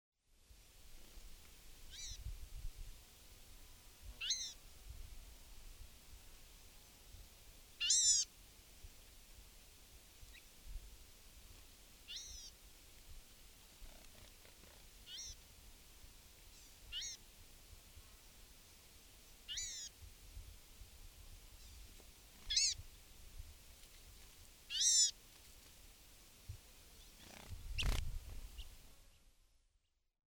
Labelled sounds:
Blue-grey Gnatcatcher (Polioptila caerulea)
- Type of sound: call
- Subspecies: obscura
- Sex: male
- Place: Near Sycamore Reservoir, Santa Catalina Mountains, Pima County, Arizona, United States
- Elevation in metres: 1400
- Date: 2017-04-08 09:52
- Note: Calls from male foraging in manzanita chaparral; female close by. The male approached to within 2m of the mic before flying over me